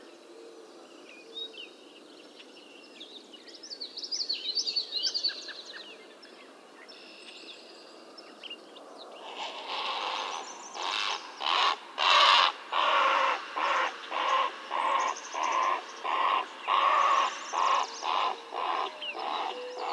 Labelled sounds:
Great Blue Heron (Ardea herodias)
- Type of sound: alarm call
- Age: adult
- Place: Busti (near Jamestown), Chautauqua County, New York, United States
- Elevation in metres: 440
- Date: 2022-06-05 06:30
- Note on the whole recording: Conflict! Red-tailed Hawk chasing a Great-blue Heron. High pass Filter used @ 250 hZ. Normalized to -3dB. Background Species: Red-winged Blackbird, American Goldfinch, Northern Cardinal, American Crow, Eastern Towhee, Yellow Warbler, Alder Flycatcher, Gray Catbird, Blue Jay, Baltimore Oriole, Red-tailed Hawk, Great Blue Heron, Mourning Dove, American Robin, Song Sparrow